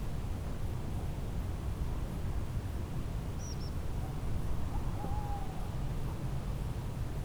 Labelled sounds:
Tree Pipit (Anthus trivialis)
- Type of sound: nocturnal flight call
- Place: Fléron, Liège, Wallonie, Belgium
- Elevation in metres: 200
- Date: 2023-09-07 04:08